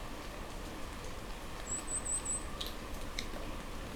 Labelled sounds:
Goldcrest (Regulus regulus)
- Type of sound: flight call, nocturnal flight call
- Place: Great Britain (near Winchester), Hampshire, England, United Kingdom
- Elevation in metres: 40
- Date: 2020-10-01 01:17